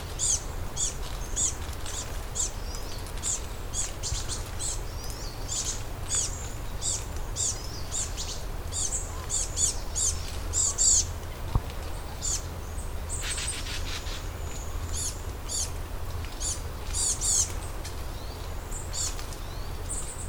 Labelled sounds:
Chestnut-backed Chickadee (Poecile rufescens)
- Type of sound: call